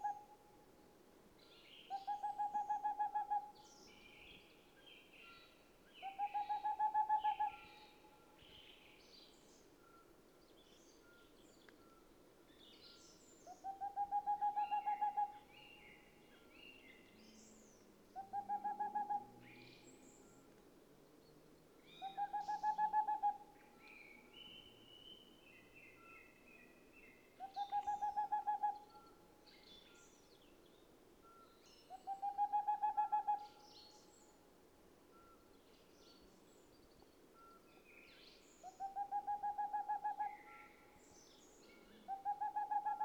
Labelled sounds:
Boreal Owl (Aegolius funereus)
- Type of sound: song